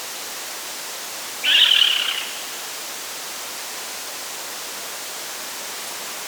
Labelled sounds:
Water Rail (Rallus aquaticus)
- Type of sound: flight call, nocturnal flight call
- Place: Włodawa (near Wlodawa), włodawski, lubelskie, Poland
- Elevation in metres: 170
- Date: 2019-03-20 09:00